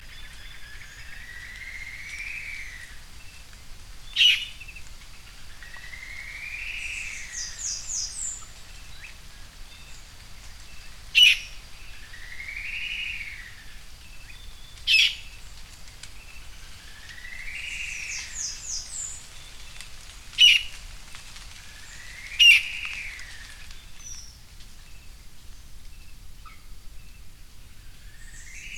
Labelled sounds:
Great Xenops (Megaxenops parnaguae)
- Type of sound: call, song
- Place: Chapada de Araripe, Ceará, Brazil
- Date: 2004-01-29 08:00
- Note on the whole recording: ID certainty 100%. (Archiv. tape 304 side A track 15 seq. A)